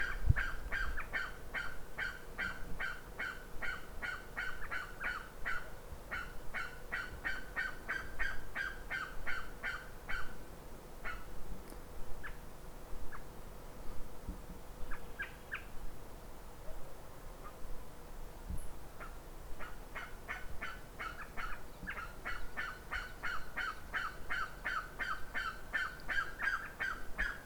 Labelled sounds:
Andean Guan (Penelope montagnii)
- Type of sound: call, song
- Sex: male
- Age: adult
- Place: Reserva Guaquira, Vereda Pueblo Nuevo, Ubaque, Cundinamarca, Colombia
- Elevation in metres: 2800
- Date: 2020-01-06 07:30
- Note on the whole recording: Same male as XC558168